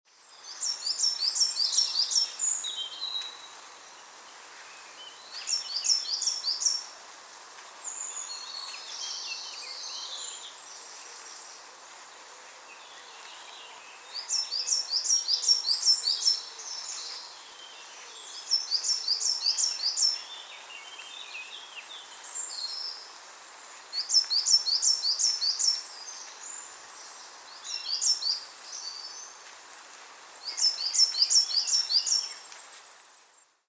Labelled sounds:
Coal Tit (Periparus ater)
- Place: Pinhal da Gelfa (near Vila Praia de Âncora), Caminha, Viana do Castelo, Portugal
- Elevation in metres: 10
- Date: 2022-04-23 11:19